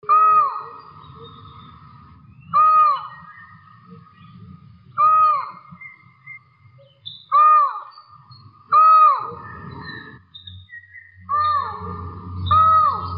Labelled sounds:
Collared Forest Falcon (Micrastur semitorquatus)
- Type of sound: call
- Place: La Estanzuela, Parque Nacional Cumbres de Monterrey, Nuevo León, Mexico
- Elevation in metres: 1400
- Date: 2007-07-14 12:30